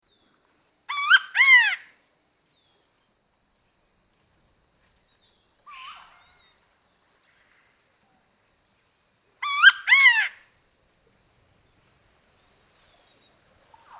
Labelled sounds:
Scaly-breasted Woodpecker (Celeus grammicus)
- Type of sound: call
- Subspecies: verreauxii
- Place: Jatun Sacha Biological Station, Napo, Ecuador
- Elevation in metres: 420
- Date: 2012-12-14 08:10
- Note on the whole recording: calls in response to playback from a male bird in the canopy of old second-growth forest (recorded from a canopy tower)